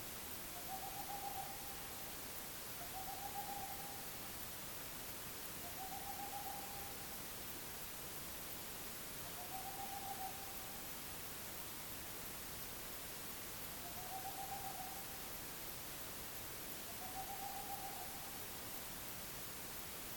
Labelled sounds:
Boreal Owl (Aegolius funereus)